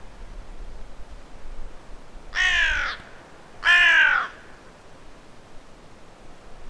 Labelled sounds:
Carrion Crow (Corvus corone)
- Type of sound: nocturnal flight call
- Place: Great Britain (near London), Greater London, England, United Kingdom
- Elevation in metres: 70
- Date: 2021-02-08 03:38